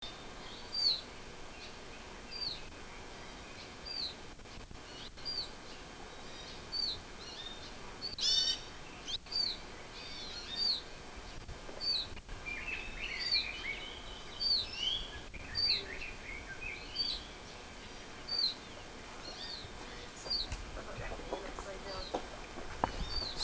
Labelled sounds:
Hawaii Akepa (Loxops coccineus)
- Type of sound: call
- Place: Hakalau NWR, E slope Mauna Kea, Hawai'i (Big Island), HA, United States
- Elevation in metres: 1850
- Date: 2010-06-16 10:00
- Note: immature calling (begging I guess) to an adult male. Could not ascertain if the male also called